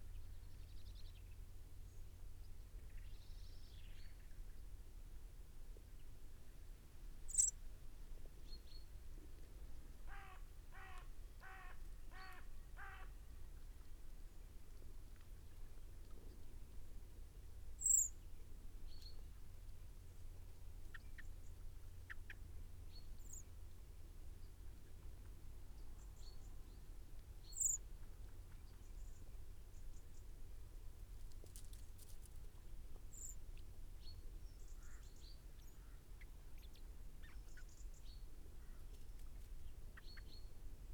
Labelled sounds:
Common Blackbird (Turdus merula)